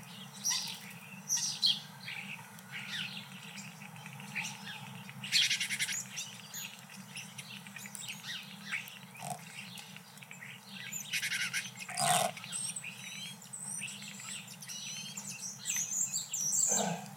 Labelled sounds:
Common Starling (Sturnus vulgaris)